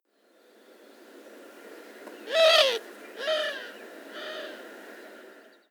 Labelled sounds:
Eurasian Collared Dove (Streptopelia decaocto)
- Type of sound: flight call
- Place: Tychy Hetmańska (near Tychy), Tychy, śląskie, Poland
- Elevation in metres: 260
- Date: 2019-04-22 05:35
- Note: In the city, high pass filter 330 Hz, ZOOM H1